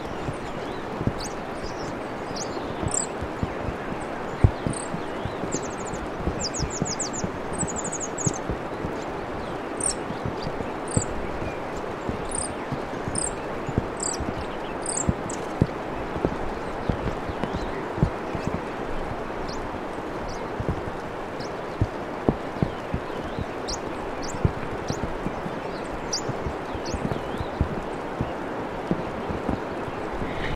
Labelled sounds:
Lemon-rumped Warbler (Phylloscopus chloronotus)